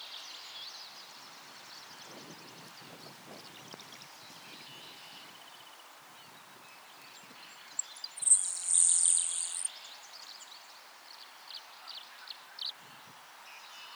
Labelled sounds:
Grasshopper Sparrow (Ammodramus savannarum)
- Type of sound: song